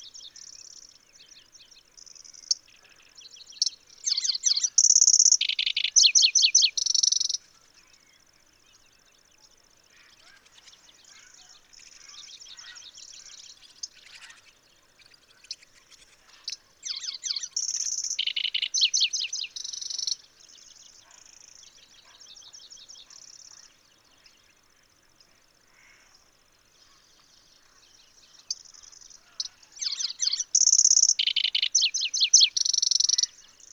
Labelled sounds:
Pallas's Grasshopper Warbler (Helopsaltes certhiola)
- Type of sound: song